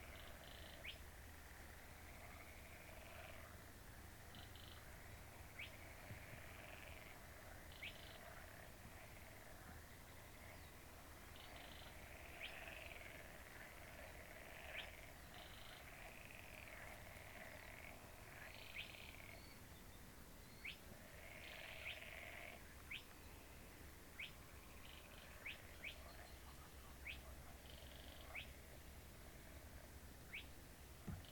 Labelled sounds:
Spotted Crake (Porzana porzana)
- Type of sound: song